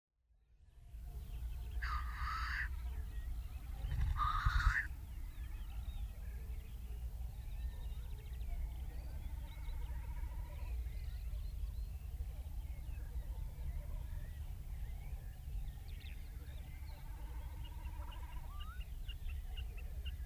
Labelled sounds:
Black Grouse (Lyrurus tetrix)
- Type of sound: song, wings
- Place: Ostrołęka County, Masovian Voivodeship, Poland
- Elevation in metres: 90
- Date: 2020-04-21 05:00